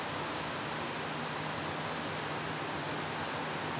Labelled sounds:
Common Sandpiper (Actitis hypoleucos)
- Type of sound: flight call
- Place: Santa Maria, Mato Santo Espírito(near Tavira), Tavira, Faro, Portugal
- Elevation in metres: 30
- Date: 2019-09-01 05:06